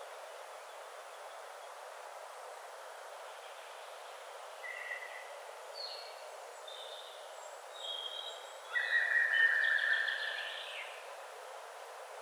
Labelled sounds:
Common Chaffinch (Fringilla coelebs)